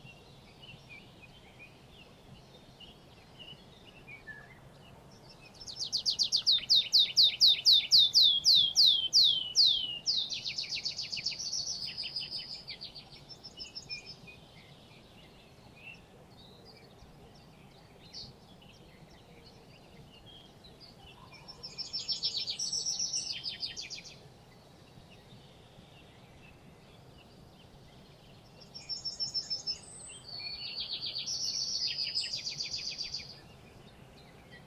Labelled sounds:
Tree Pipit (Anthus trivialis)
- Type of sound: song